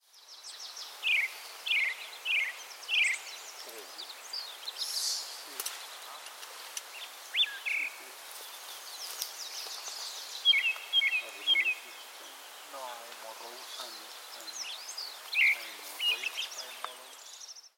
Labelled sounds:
Black Thrush (Turdus infuscatus)
- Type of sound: song
- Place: Manzanillo, Villa Aldama, Veracruz, Mexico
- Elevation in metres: 2400
- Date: 2017-03-30 07:15